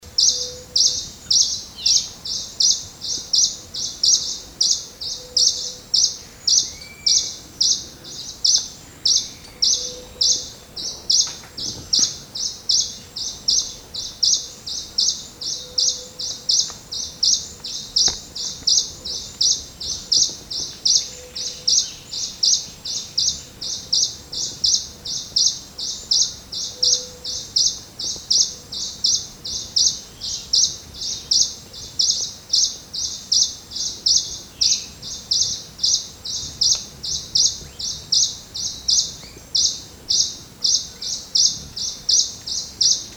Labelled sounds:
Long-billed Hermit (Phaethornis longirostris)
- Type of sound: song
- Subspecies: baroni
- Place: Manabí: Reserva Lalo Loor, stream, Ecuador
- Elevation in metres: 75
- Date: 2023-10-23 09:34
- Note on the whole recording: Dry forest. Two or more birds at lek, singing from high perch (6-8 m above ground)